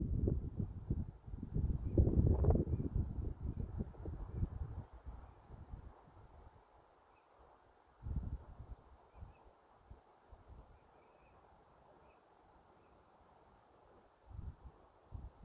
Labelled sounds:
Eurasian Teal (Anas crecca)
- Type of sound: call
- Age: adult
- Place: San Giovanni in Fiore, Provincia di Cosenza, Calabria, Italy
- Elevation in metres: 1300
- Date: 2021-02-14 09:00